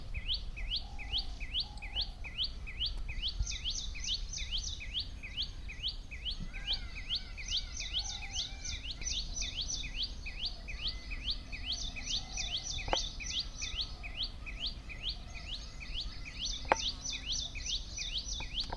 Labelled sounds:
Common Tailorbird (Orthotomus sutorius)
- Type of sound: song
- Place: ICRISAT, Telangana, India
- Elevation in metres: 550
- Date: 2019-08-18 08:30